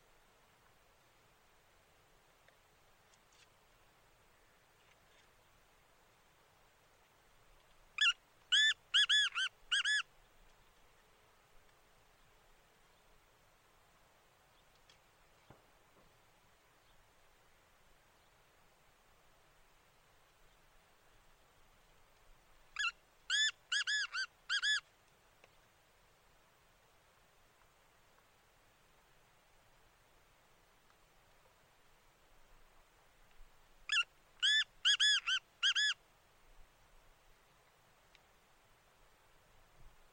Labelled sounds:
Black Francolin (Francolinus francolinus)